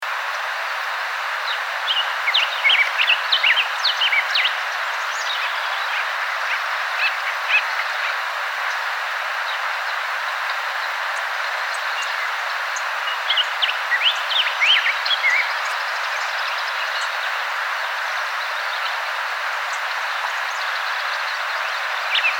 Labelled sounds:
Black-headed Grosbeak (Pheucticus melanocephalus)
- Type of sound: song
- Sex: male
- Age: adult
- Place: SpencevilleWA, Yuba County, California, United States
- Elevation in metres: 120
- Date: 2023-04-14 09:08